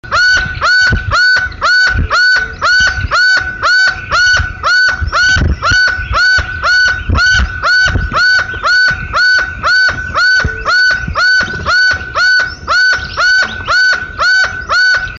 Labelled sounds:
Laughing Falcon (Herpetotheres cachinnans)
- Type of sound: song
- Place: Quebrada Frejolillo - Piura, Peru
- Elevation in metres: 600
- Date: 2007-01-12 8:30
- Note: First part of the song. Later 9764, 9762, 9763